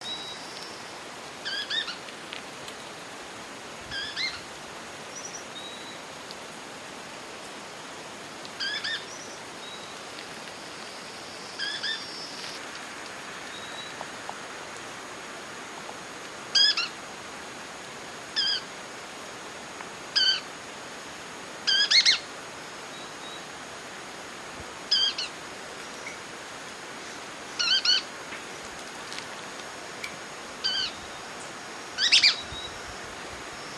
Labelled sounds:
Mouse-colored Tyrannulet (Phaeomyias murina)
- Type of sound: call
- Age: adult
- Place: Santa Rita do Novo Destino, Goiás, Chácara Jayrson, Brazil
- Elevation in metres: 500
- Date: 2022-07-28 9:58